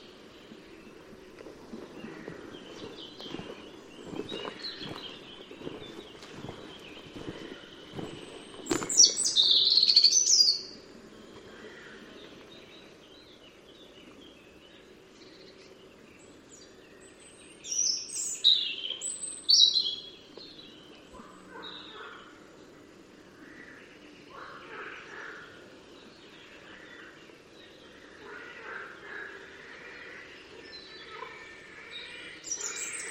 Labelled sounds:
European Robin (Erithacus rubecula)
- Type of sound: song